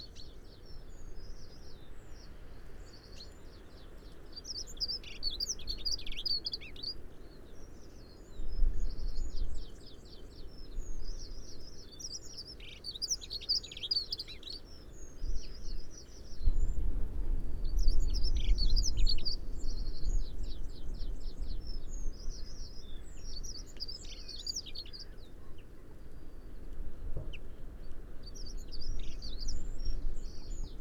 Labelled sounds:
Dunnock (Prunella modularis)
- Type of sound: song